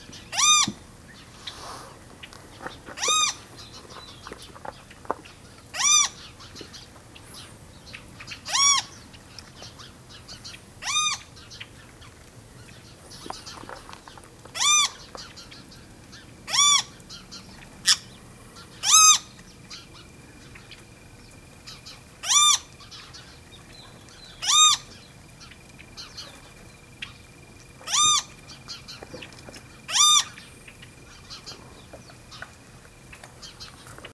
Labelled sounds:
Great Kiskadee (Pitangus sulphuratus)
- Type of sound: call